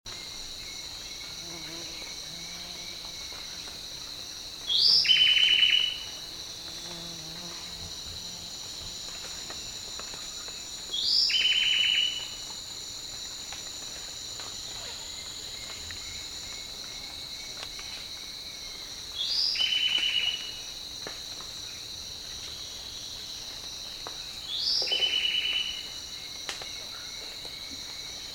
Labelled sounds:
White-breasted Wood Wren (Henicorhina leucosticta)
- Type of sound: song
- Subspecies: leucosticta
- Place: PNN Chiribiquete, cunaré- Amú, Colombia
- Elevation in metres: 350
- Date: 2001-01-02